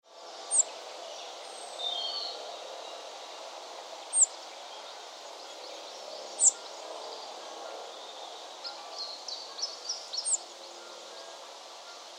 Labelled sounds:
Rock Bunting (Emberiza cia)
- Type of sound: call
- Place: A Selva Negra, Santiago de Compostela, A Coruña, Galicia, Spain
- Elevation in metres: 340
- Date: 2022-03-25 18:30